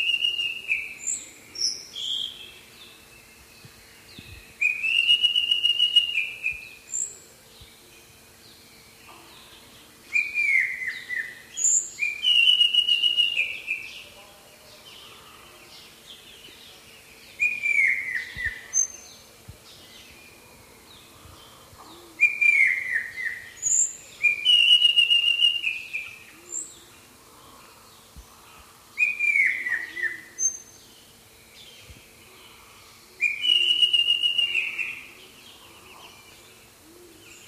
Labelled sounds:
Orange-sided Thrush (Geokichla peronii)
- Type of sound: song